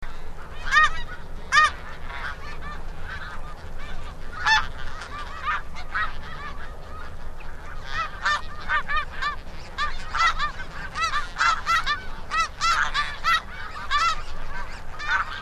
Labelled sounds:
Snow Goose (Anser caerulescens)
- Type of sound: call
- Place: Bombay Hook National Wildlife Refuge, Smyrna, Delaware, United States
- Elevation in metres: 0
- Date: 2012-02-16 09:00
- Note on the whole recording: flock on ground